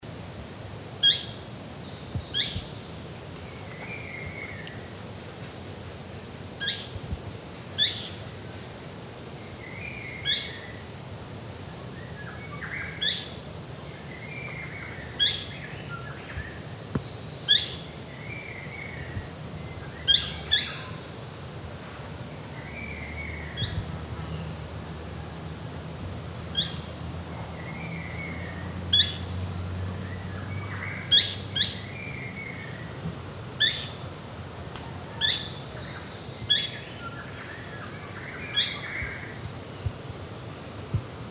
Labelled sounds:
Magdalena Tapaculo (Scytalopus rodriguezi)
- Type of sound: call
- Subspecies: rodriguezi
- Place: Huila: Finca Merenberg, Colombia
- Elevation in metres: 2200
- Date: 2003-02-23 09:25
- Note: Dense understory in fragmented humid oak forest. Tape ref. B 369-386, 390-408